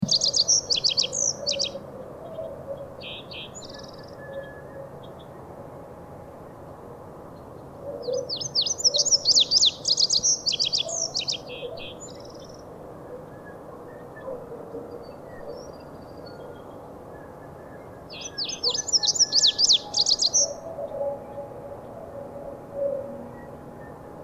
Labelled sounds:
Indigo Bunting (Passerina cyanea)
- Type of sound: song
- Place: Eastside Bosque, So Valley, Bernalillo County, New Mexico, United States
- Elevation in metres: 1500
- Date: 2017-07-11 07:04
- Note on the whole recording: Bird was singing from top of willow shrub about 6' above ground